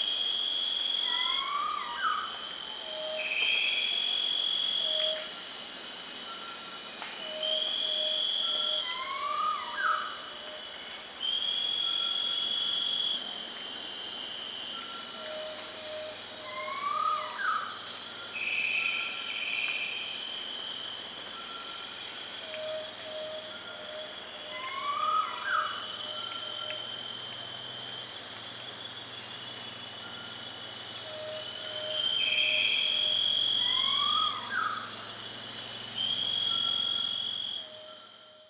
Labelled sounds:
Gould's Frogmouth (Batrachostomus stellatus)
- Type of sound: song